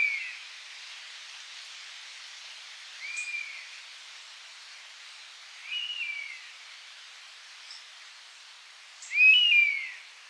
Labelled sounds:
European Honey Buzzard (Pernis apivorus)
- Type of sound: flight call